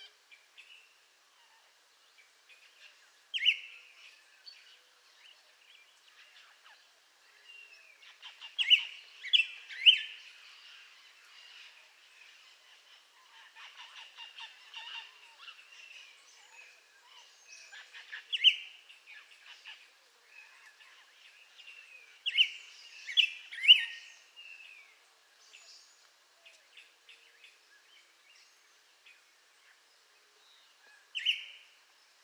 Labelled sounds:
Yellow Grosbeak (Pheucticus chrysopeplus)
- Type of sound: song